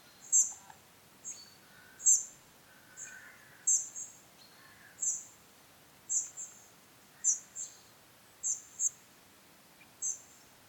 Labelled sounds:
Spotted Flycatcher (Muscicapa striata)
- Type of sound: call
- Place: De Zoom - Kalmthoutse Heide (near Kalmthout), Antwerpen, Vlaanderen, Belgium
- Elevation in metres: 20
- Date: 2019-07-21 00:00